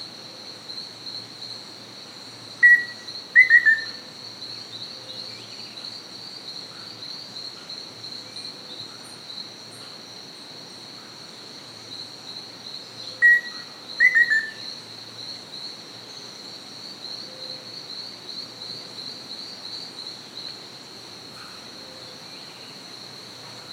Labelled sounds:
Black-faced Antthrush (Formicarius analis)
- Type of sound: song